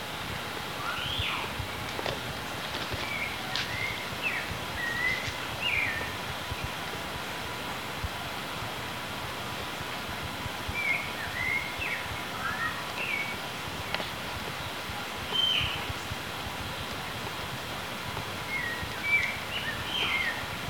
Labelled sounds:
Clay-colored Thrush (Turdus grayi)
- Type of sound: song